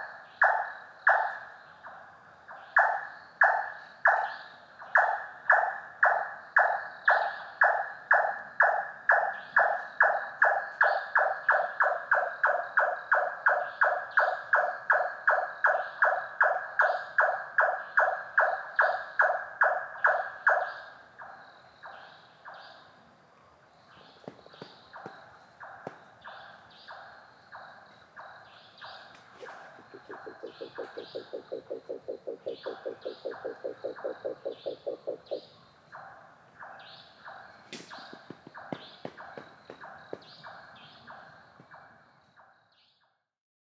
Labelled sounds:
Large-tailed Nightjar (Caprimulgus macrurus)
- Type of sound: song